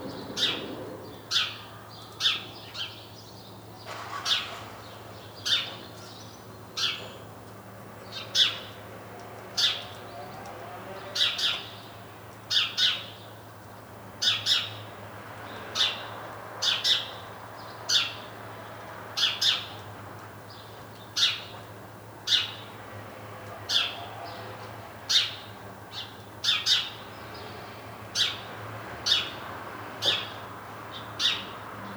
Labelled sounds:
House Sparrow (Passer domesticus)
- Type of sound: call